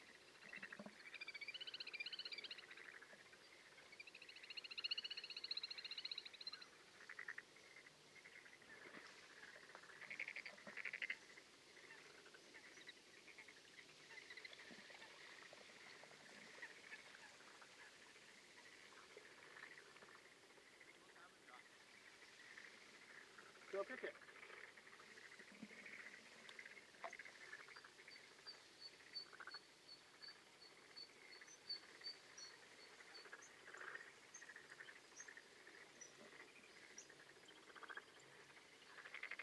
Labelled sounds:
Little Grebe (Tachybaptus ruficollis)
- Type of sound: call